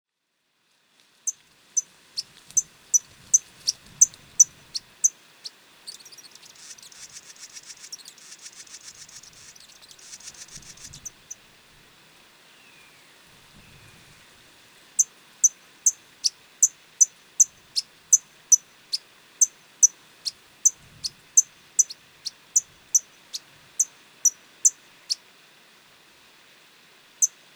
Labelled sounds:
White-vented Violetear (Colibri serrirostris)
- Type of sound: canto
- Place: Trilha do Pico da Lapinha, Brazil
- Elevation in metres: 1445
- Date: 2018-04-08 08:30